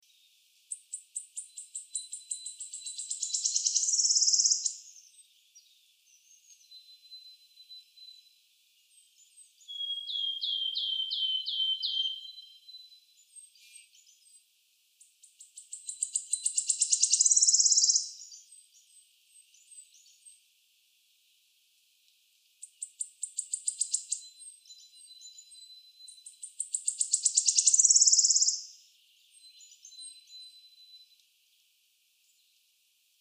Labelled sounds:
Wood Warbler (Phylloscopus sibilatrix)
- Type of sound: call, song
- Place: Zielonka Forest Landscape Park (near Zielonka), Wielkopolskie Voivodeship, Poland
- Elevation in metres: 109
- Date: 2012-04-28